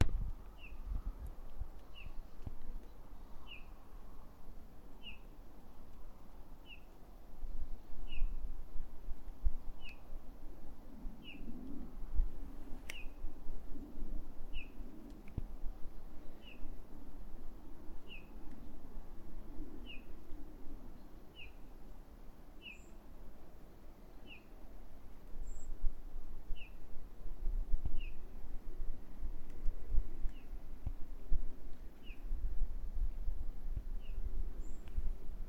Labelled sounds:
Eurasian Bullfinch (Pyrrhula pyrrhula)
- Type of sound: call
- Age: adult
- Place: Peine (near Edemissen), Niedersachsen, Germany
- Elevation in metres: 50
- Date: 2021-01-12 14:15